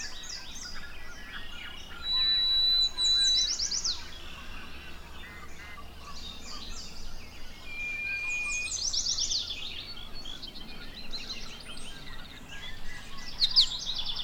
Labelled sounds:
Harris's Sparrow (Zonotrichia querula)
- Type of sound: song